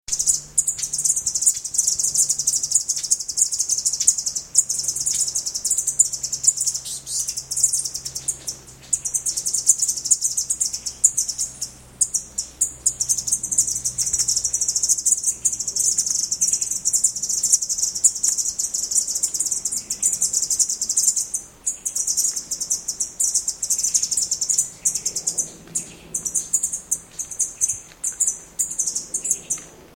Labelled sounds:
Common Bush Tanager (Chlorospingus flavopectus)
- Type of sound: song
- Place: Las Minas Trail, Cocle Province, Panama
- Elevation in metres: 850
- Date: 2008-03-05 09:45